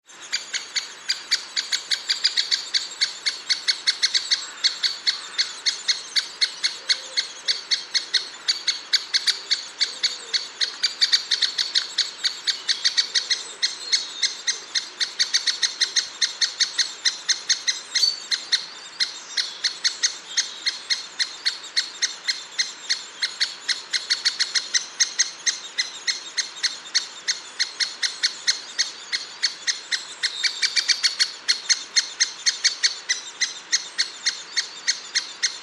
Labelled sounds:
Lesser Spotted Woodpecker (Dryobates minor)
- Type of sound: alarm call
- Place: Hjo, Västergötland, Sweden
- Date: 2009-06-18
- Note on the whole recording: adult alarm at nest with juvenils